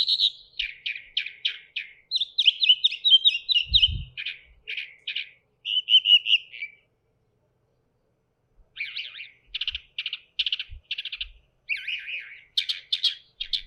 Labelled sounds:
Patagonian Mockingbird (Mimus patagonicus)